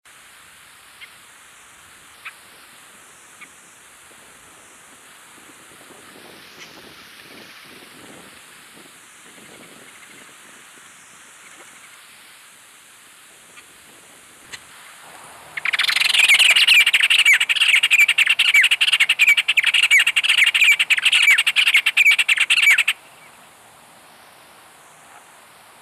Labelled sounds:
White-rumped Tanager (Cypsnagra hirundinacea)
- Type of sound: call, duet
- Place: Rio Curiaú, Macapá, Amapá, Brazil
- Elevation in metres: 15
- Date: 1996-11-18 10:30
- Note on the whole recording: DCB 125-7